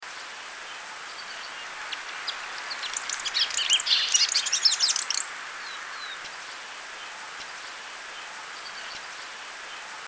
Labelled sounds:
Bronzy Sunbird (Nectarinia kilimensis)
- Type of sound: song
- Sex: male
- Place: Rocky outcrop near Chowo Forest patch, Nyika NP, Chitipa, Northern Region, Malawi
- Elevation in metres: 2200
- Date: 2015-12-02 08:24